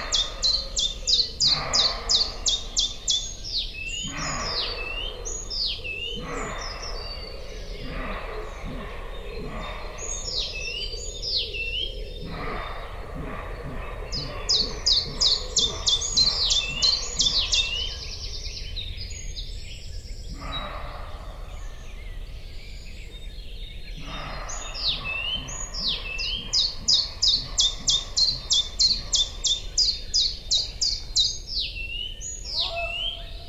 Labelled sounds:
Common Chiffchaff (Phylloscopus collybita)
- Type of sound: song